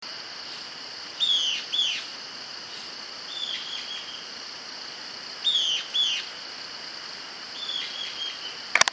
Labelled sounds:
Euler's Flycatcher (Lathrotriccus euleri)
- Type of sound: call, song
- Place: Porto Estrela, Mato Grosso, Brazil
- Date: 2016-10-10 14:30